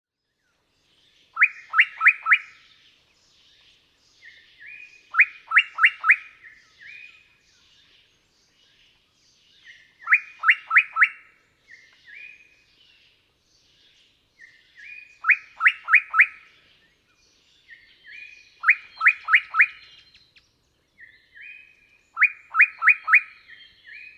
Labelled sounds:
Doherty's Bushshrike (Telophorus dohertyi)
- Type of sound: song
- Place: Ruhija, Bwindi Impenetrable Forest, Kisoro, Western Region, Uganda
- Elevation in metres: 2400
- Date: 2018-07-31 07:40